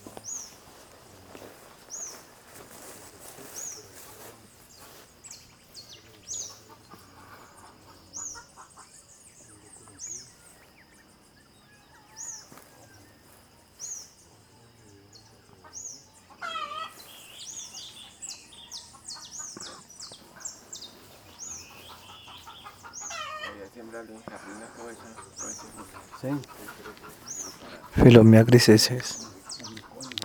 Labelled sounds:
White-fronted Tyrannulet (Phyllomyias zeledoni)
- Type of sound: song